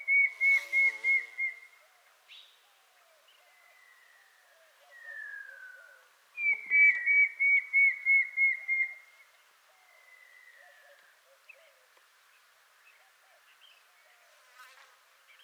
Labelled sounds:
Montezuma Quail (Cyrtonyx montezumae)
- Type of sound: duet